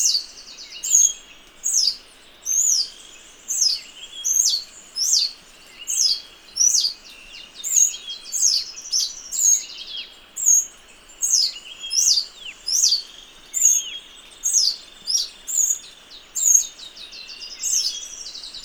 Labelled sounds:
White-naped Brushfinch (Atlapetes albinucha)
- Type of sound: song